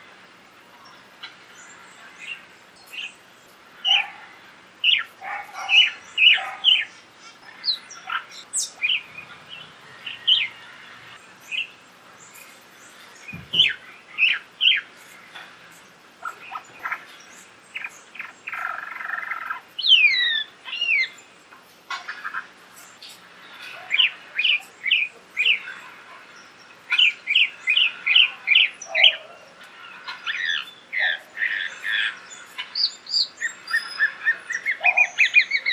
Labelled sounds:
Chalk-browed Mockingbird (Mimus saturninus)
- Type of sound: song